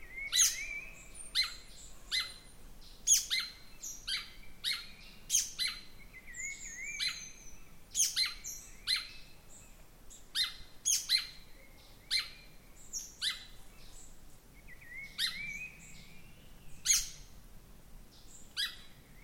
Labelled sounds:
Buff-browed Foliage-gleaner (Syndactyla rufosuperciliata)
- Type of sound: call
- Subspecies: rufosuperciliata
- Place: Trilha do Jacu, Santa Rita, Teresópolis, Brazil
- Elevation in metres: 850
- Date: 2017-05-28 10:45